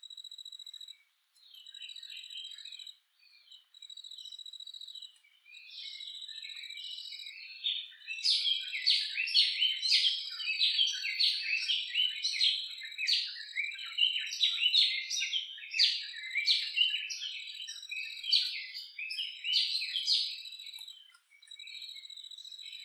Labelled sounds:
Annam Limestone Babbler (Gypsophila annamensis)
- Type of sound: song